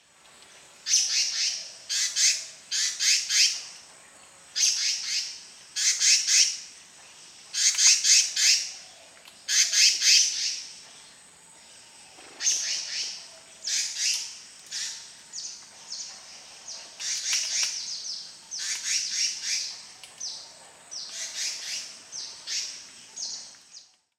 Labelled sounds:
Black-naped Monarch (Hypothymis azurea)
- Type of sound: call
- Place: Huai Kha Khaeng Wildlife Sanctuary, Amphoe Mae Poen, Chang Wat Nakhon Sawan, Thailand
- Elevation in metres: 220
- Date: 2014-12-07 16:30